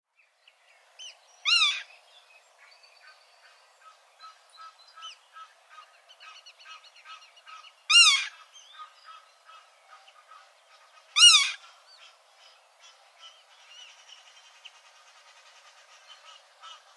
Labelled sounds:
Black-tailed Godwit (Limosa limosa)
- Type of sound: alarm call, call
- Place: Horstlaan, Oranjepolder, Voorschoten, ZH, Netherlands
- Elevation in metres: 0
- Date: 2012-03-28 07:55